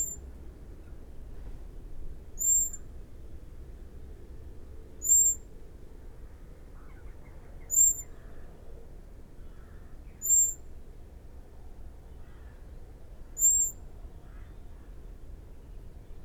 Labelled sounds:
Common Blackbird (Turdus merula)
- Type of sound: call